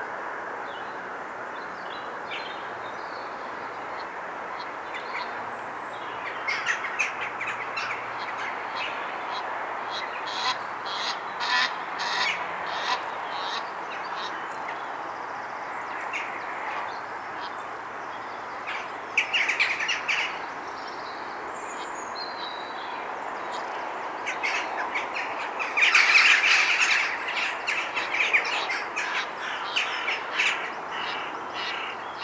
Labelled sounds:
Egyptian Goose (Alopochen aegyptiaca)